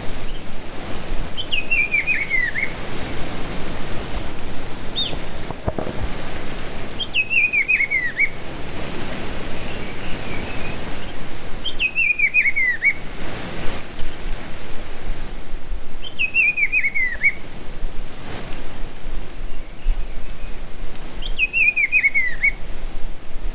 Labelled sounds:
Black-billed Peppershrike (Cyclarhis nigrirostris)
- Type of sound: song